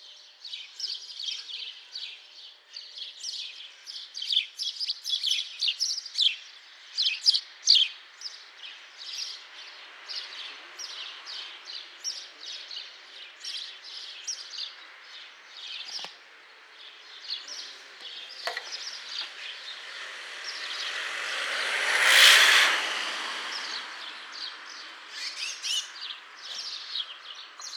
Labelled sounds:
Italian Sparrow (Passer italiae)